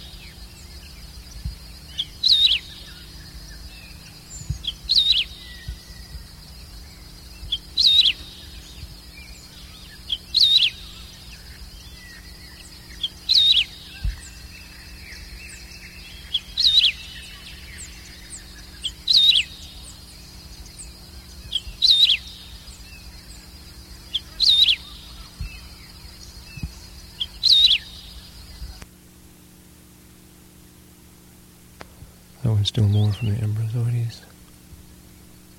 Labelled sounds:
Wedge-tailed Grass Finch (Emberizoides herbicola)
- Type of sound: song